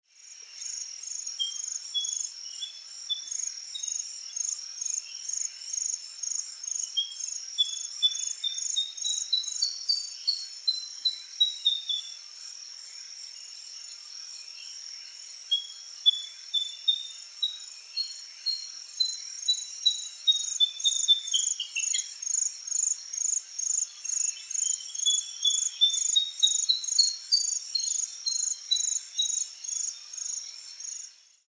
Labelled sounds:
Olive Sunbird (Cyanomitra olivacea)
- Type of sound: song
- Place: Sempaya, Semuliki National Park, Bundibugyo, Western Region, Uganda
- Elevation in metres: 700
- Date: 2015-03-07 07:03